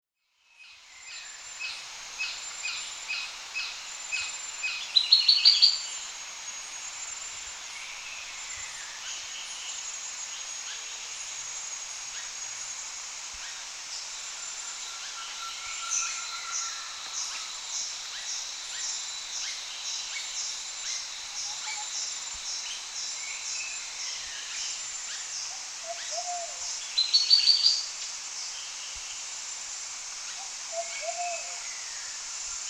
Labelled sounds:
Wedge-billed Woodcreeper (Glyphorynchus spirurus)
- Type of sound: song
- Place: RNA El Paujil, Santander, Colombia
- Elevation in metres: 310
- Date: 2011-02-02 08:00